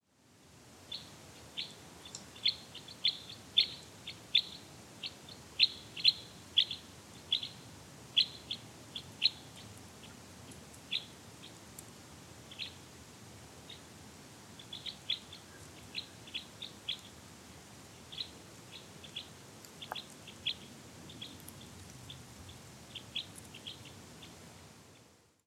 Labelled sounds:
Red Crossbill (Loxia curvirostra)
- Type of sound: flight call
- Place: Överrödå, Umeå, Västerbottens län, Sweden
- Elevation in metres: 280
- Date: 2024-02-20 13:00